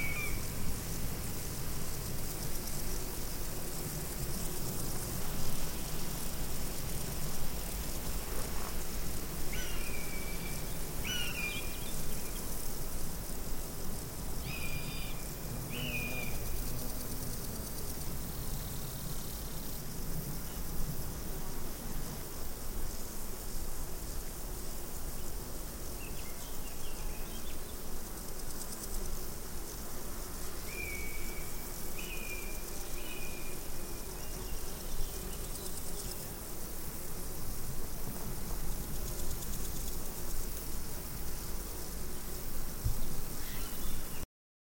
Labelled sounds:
Common Buzzard (Buteo buteo)
- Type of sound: call